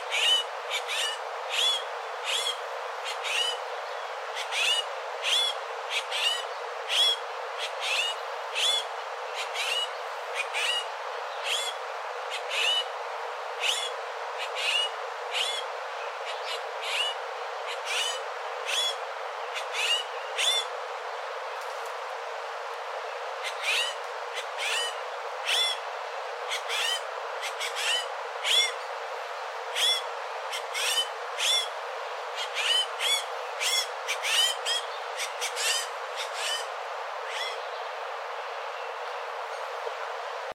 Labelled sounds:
Northern Mountain Cacique (Cacicus leucoramphus)
- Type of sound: call